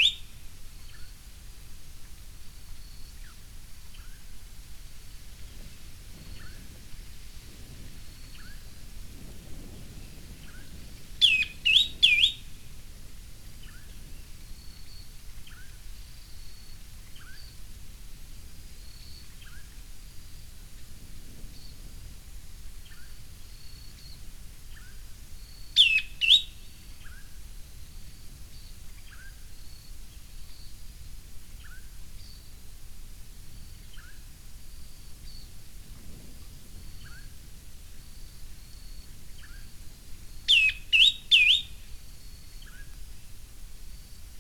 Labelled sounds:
Greenish Schiffornis (Schiffornis virescens)
- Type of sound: song